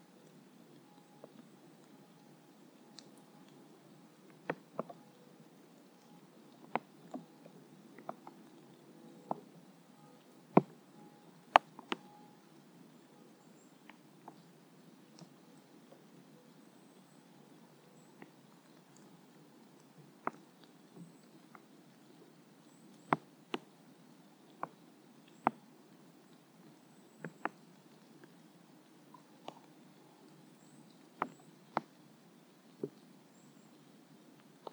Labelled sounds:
Goldcrest (Regulus regulus)
- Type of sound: call
- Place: Bobingen / Schwettinger -in Bayern, Germany
- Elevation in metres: 516
- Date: 2020-11-01